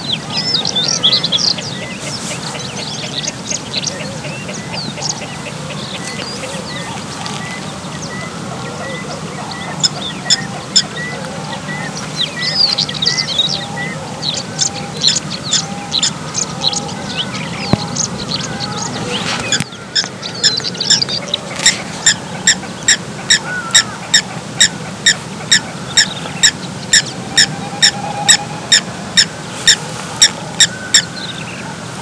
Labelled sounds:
African Snipe (Gallinago nigripennis)